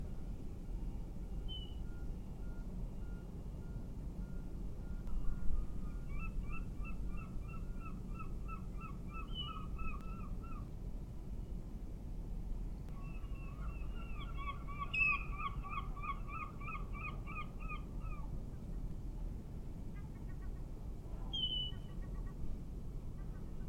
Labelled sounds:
European Golden Plover (Pluvialis apricaria)
- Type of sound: nocturnal flight call
- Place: Jarrow, County Durham, Great Britain, United Kingdom
- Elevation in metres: 30
- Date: 2020-08-10 03:56